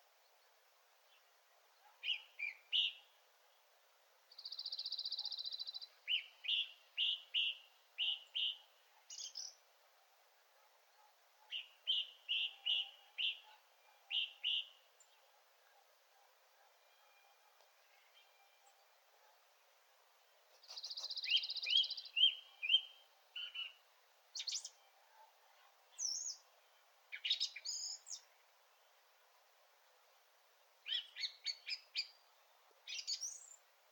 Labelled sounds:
Song Thrush (Turdus philomelos)
- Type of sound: song